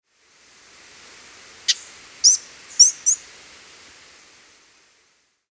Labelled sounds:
Flame-crested Tanager (Loriotus cristatus)
- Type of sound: call, subsong
- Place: Tinguá, Nova Iguaçu, Rio de Janeiro, Brazil
- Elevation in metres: 350
- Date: 2020-08-11 11:21